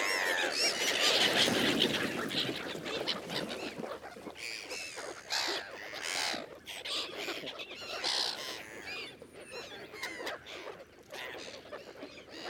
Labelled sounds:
Black-headed Gull (Chroicocephalus ridibundus)
- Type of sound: call